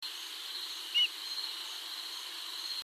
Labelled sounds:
Rose-breasted Grosbeak (Pheucticus ludovicianus)
- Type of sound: nocturnal flight call
- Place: Elkins Park, PA, United States
- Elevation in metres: 60
- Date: 2011-09-17 00:50